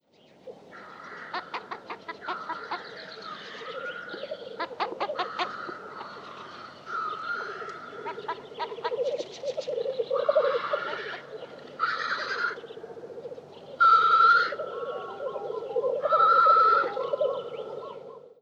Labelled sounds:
Black Grouse (Lyrurus tetrix)
- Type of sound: flight call, song
- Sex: female, male
- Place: Stöcke, Umeå, Västerbottens län, Sweden
- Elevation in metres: 40
- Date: 2021-04-17 06:00
- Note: Flight calls from females flying in to the lek